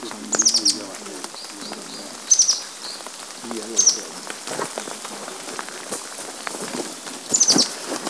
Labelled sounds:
Yellowhead (Mohoua ochrocephala)
- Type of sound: call
- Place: Ulva Island, New Zealand
- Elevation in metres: 50
- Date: 2018-11-16 10:00